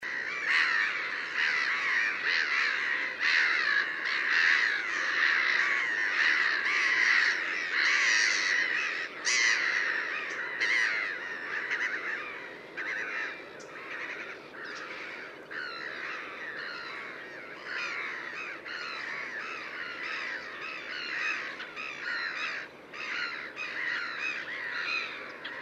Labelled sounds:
Black-headed Gull (Chroicocephalus ridibundus)
- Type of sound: flight call
- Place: Estany d'Ivars-Vilasana, El Pla d'Urgell, Catalunya, Spain
- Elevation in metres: 240
- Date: 2019-04-13 08:30